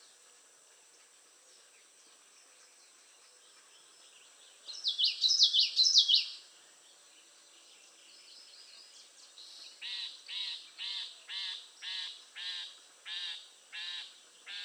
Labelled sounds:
Common Yellowthroat (Geothlypis trichas)
- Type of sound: song